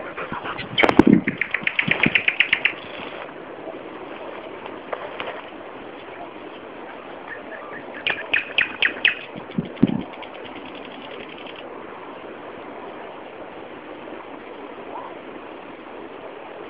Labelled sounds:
Thrush Nightingale (Luscinia luscinia)
- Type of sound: song